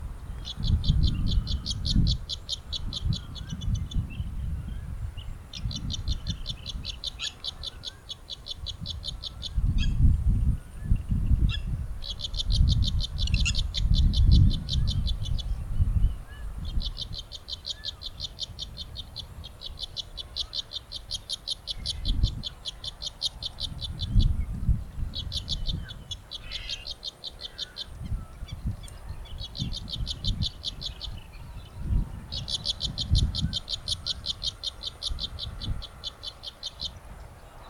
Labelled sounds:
Bronze-winged Jacana (Metopidius indicus)
- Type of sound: call
- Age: adult
- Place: eBird hotspot: Bang Khaem Fish Ponds, Nakhon Pathom, Thailand
- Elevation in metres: 0
- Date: 2022-01-14 17:30